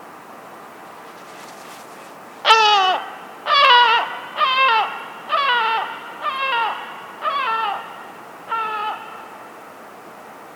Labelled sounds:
Yellow-legged Gull (Larus michahellis)
- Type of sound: call
- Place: Montpellier, Hérault, Occitanie, France
- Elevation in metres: 30
- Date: 2020-04-05 00:02